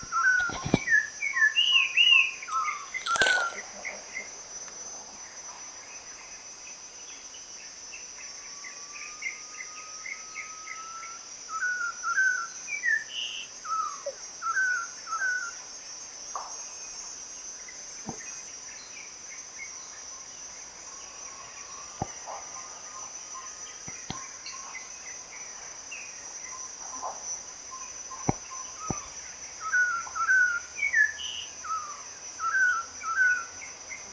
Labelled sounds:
Blue-shouldered Robin-Chat (Cossypha cyanocampter)
- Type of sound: song
- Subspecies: bartteloti
- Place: Kakamega Forest, Kenya
- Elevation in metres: 1600
- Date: 2023-04-13 15:30